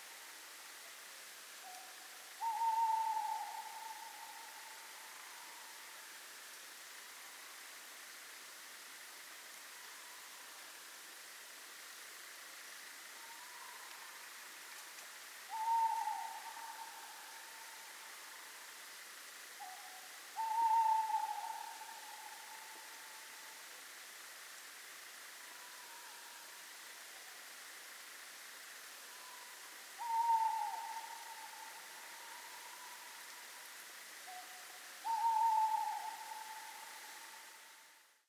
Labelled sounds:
Tawny Owl (Strix aluco)
- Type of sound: song